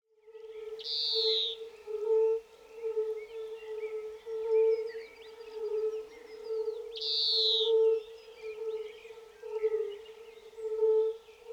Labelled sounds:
European Greenfinch (Chloris chloris)
- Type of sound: song
- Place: Kvasovo, Berehivs'kyi district, Zakarpattia Oblast, Ukraine
- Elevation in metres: 110
- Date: 2023-04-29 18:20
- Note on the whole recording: High-pass filtered. sd702 + pro mini parabolic (aom5024) + vxlr pro